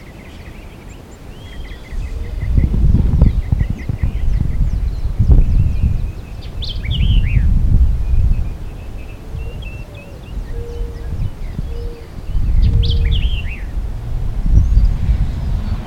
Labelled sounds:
White-eyed Vireo (Vireo griseus)
- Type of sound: song